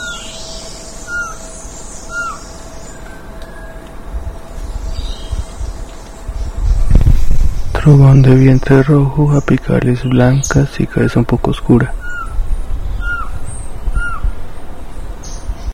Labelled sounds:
Masked Trogon (Trogon personatus)
- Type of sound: song